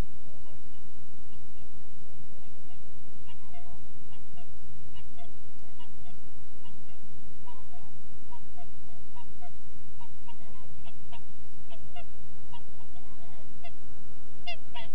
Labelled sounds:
Whooper Swan (Cygnus cygnus)
- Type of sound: nocturnal flight call